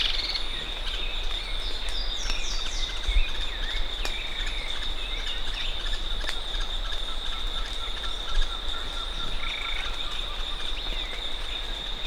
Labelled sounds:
Striated Softtail (Thripophaga macroura)
- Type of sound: song
- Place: Bandeira, Minas Gerais, Brazil
- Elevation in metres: 320
- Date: 2016-09-28 06:00